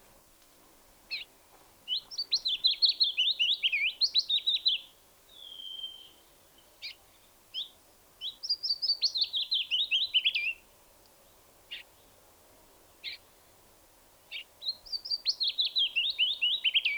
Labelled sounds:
Willow Warbler (Phylloscopus trochilus)
- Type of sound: song